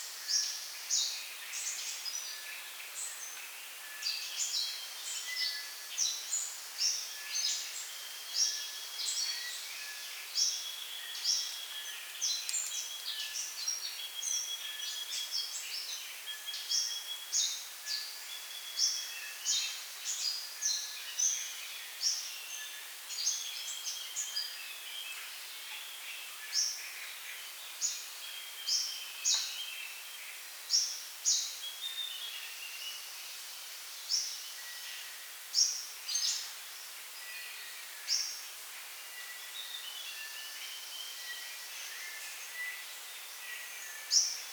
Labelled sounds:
White-tailed Crested Flycatcher (Elminia albonotata)
- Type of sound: song
- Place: Dibililo camp, Mafwemiro forest, Mpwapwa, Dodoma Region, Tanzania
- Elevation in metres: 1972
- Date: 2019-06-09 07:15